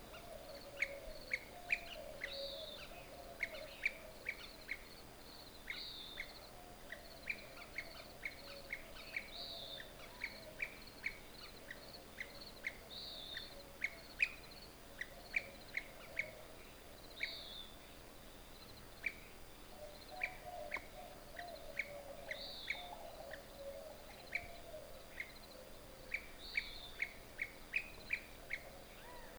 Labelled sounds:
Brown-crested Flycatcher (Myiarchus tyrannulus)
- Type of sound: call